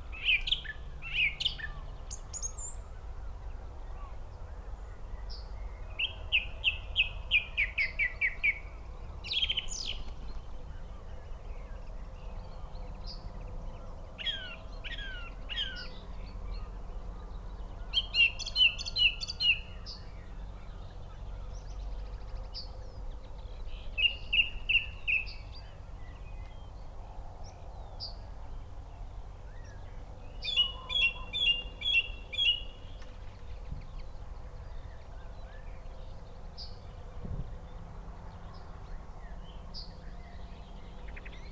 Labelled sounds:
Song Thrush (Turdus philomelos)
- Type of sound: song